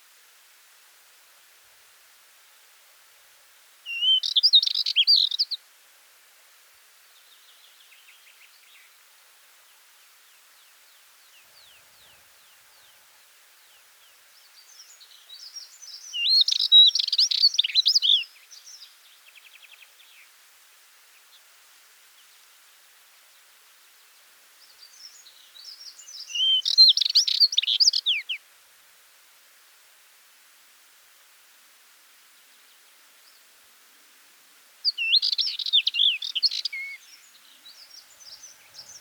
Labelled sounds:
Spectacled Warbler (Curruca conspicillata)
- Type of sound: song